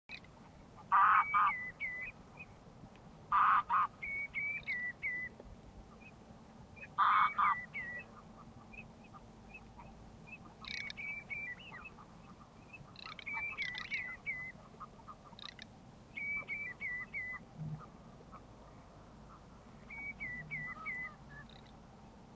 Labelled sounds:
Common Redshank (Tringa totanus)
- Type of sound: call
- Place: Oder-Spree (near Storkow (Mark)), Brandenburg, Germany
- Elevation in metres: 40
- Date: 2019-04-15 04:58